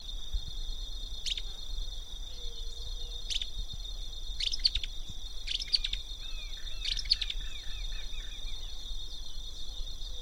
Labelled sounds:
Tawny-crowned Pygmy Tyrant (Euscarthmus meloryphus)
- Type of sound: call
- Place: Estação Ecológica Mata Preta, Abelardo Luz, Santa Catarina, Brazil
- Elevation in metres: 950
- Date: 2017-01-27 09:30